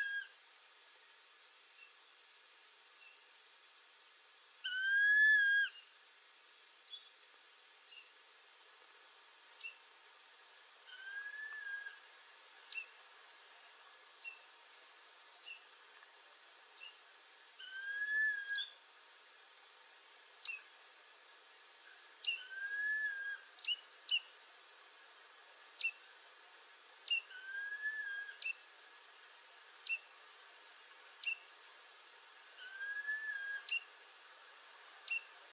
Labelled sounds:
Round-tailed Manakin (Ceratopipra chloromeros)
- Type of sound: call